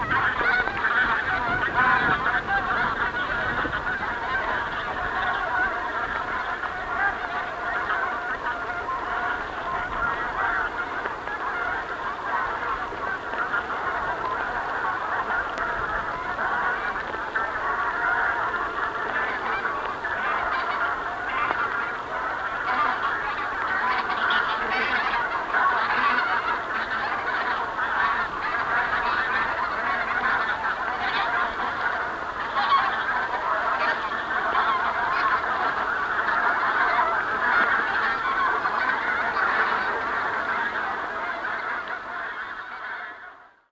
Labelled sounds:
Taiga Bean Goose (Anser fabalis)
- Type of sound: flight call